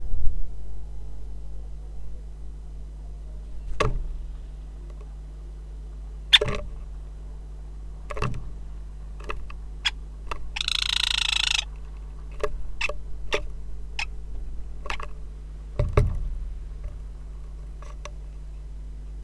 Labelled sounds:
Great Spotted Woodpecker (Dendrocopos major)
- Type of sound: alarm call
- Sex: female
- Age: adult
- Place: Park of Culture and Rest. Yuri Gagarin (near Yuzhno-Sakhalinsk), Gorod Yuzhno-Sakhalinsk, Sakhalinskaya oblast', Russian Federation
- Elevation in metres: 70
- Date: 2021-03-18 13:00
- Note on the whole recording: it's audio extracted from video of winter feeding. pay attention at 10s, 39s of record i think it was avoid warning to other birds do not approach additionaly bird rised crest unfortunately can't attach photo